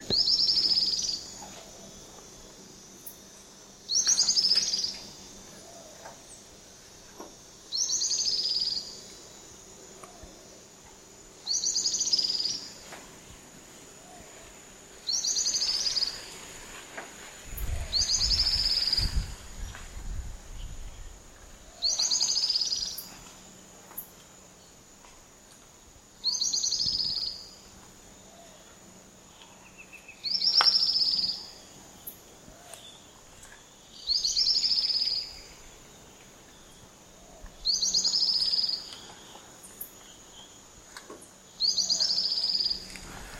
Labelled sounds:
White-lored Tyrannulet (Ornithion inerme)
- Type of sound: song
- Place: Atta Rainforest Lodge, Guyana
- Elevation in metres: 110
- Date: 2019-10-04 10:00